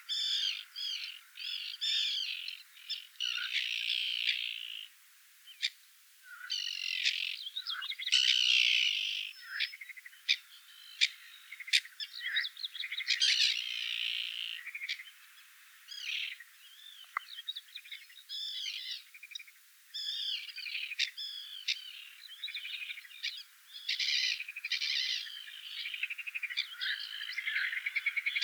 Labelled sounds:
Black-headed Gull (Chroicocephalus ridibundus)
- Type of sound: flight call